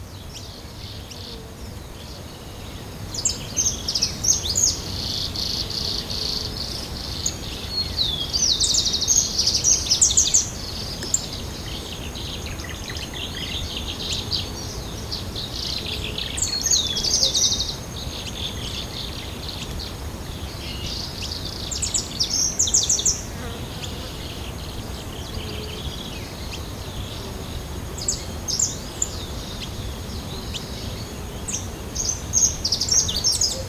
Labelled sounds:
Saffron Finch (Sicalis flaveola)
- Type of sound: song
- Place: Victoria, Entre Ríos, Argentina
- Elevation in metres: 10
- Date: 2020-11-25 15:00